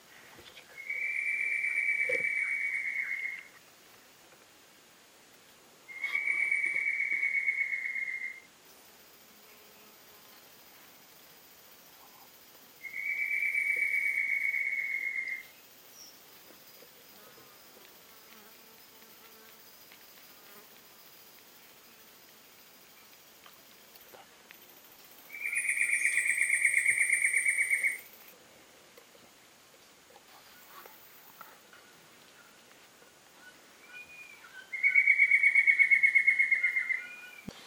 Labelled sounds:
Tapajos Fire-eye (Pyriglena similis)
- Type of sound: song
- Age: adult
- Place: Sinop, Cascalheiras - Mato Grosso, Brazil
- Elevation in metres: 340
- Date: 2022-09-18 8:52
- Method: in the hand